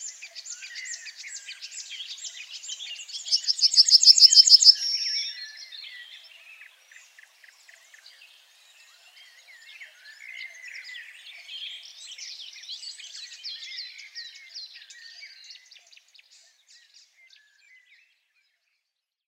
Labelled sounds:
Yellowhammer (Emberiza citrinella)
- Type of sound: song